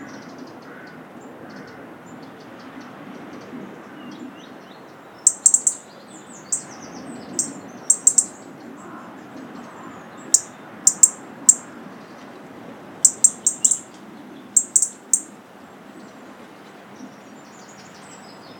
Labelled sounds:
European Robin (Erithacus rubecula)
- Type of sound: call